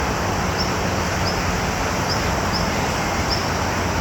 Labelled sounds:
Black Redstart (Phoenicurus ochruros)
- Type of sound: call
- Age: adult
- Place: Fort 3 (near Borsbeek), Antwerpen, Vlaams Gewest, Belgium
- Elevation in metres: 10
- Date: 2021-10-22